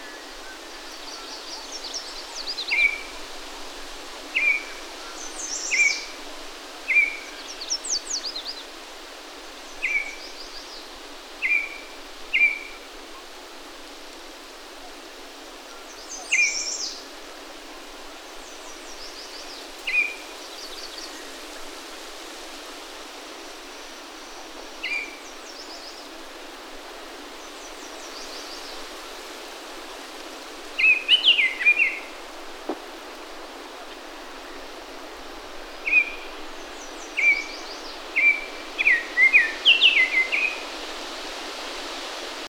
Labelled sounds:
Baltimore Oriole (Icterus galbula)
- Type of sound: song